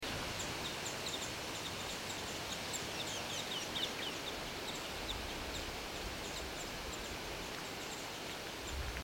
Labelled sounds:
Strong-billed Honeyeater (Melithreptus validirostris)
- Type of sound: wind in the trees
- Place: Middlesex, Kentish Council, Tasmania, Australia
- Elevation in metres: 900
- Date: 2022-04-11 14:30
- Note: Two birds feedimg in trees in the caravan park